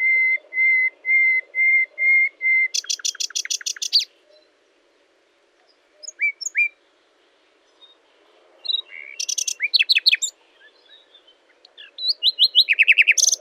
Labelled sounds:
Common Nightingale (Luscinia megarhynchos)
- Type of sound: song